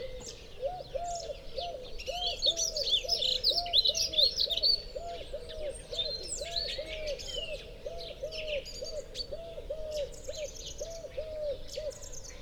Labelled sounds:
Dunnock (Prunella modularis)
- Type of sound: call, song, subsong
- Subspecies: modularis
- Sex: male
- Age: adult
- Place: Ryedale District, (near Helperthorpe), North Yorkshire, England, United Kingdom
- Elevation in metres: 80
- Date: 2021-02-21 07:15
- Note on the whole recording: Dunnock song ... Luhd PM-01 mics in a binaural dummy head to Olympus LS14 ... taken from extended recording ... background noise